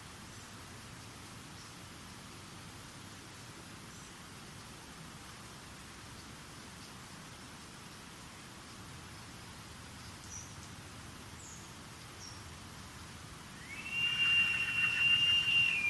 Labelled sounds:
European Honey Buzzard (Pernis apivorus)
- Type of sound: call